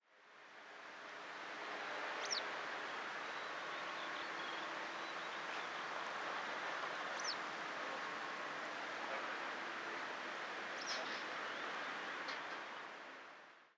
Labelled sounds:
Western Yellow Wagtail (Motacilla flava)
- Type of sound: flight call
- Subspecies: flavissima
- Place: Breskens, Telpost, Netherlands
- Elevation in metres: 10
- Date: 2020-04-10 13:27